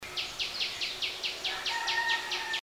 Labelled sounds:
Common Tailorbird (Orthotomus sutorius)
- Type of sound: call
- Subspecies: luteus
- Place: Nameri Eco Camp, Potasali, Assam, India
- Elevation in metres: 100
- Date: 2012-11-28 06:00
- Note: Domestic chicken in the background